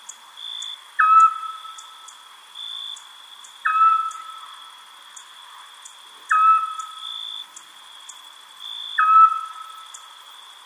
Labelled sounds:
Eurasian Scops Owl (Otus scops)
- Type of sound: song